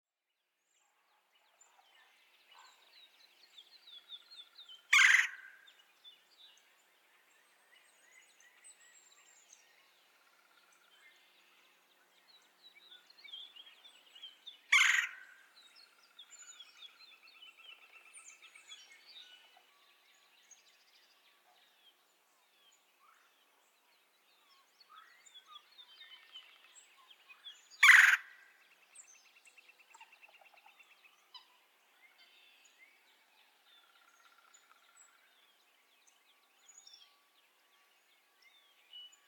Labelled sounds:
Red-bellied Woodpecker (Melanerpes carolinus)
- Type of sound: call
- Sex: male
- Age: adult
- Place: Skidaway Island, Chatham County, GA USA, United States
- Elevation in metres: 0
- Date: 2021-02-26 07:30
- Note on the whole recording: A Red-bellied Woodpecker calling from in front of a newly enlarged cavity in a dead tree next to a marsh